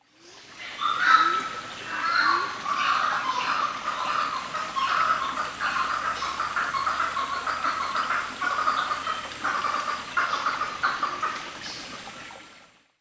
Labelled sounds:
Orange-footed Scrubfowl (Megapodius reinwardt)
- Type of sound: call
- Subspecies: castanonotus
- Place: Daintree National Park (near Kimberley), Queensland, Australia
- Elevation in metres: 160
- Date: 2013-11-02 08:00
- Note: Typical call followed by clucking calls as the bird ran quickly along the forest floor